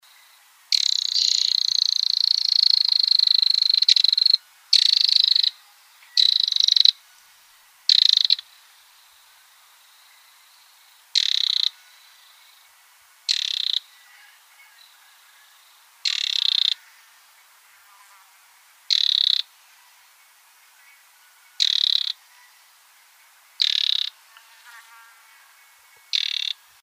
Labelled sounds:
Cactus Canastero (Pseudasthenes cactorum)
- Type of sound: song?
- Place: Lomas de Lachay, Lima, Peru
- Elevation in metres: 360
- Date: 2011-11-16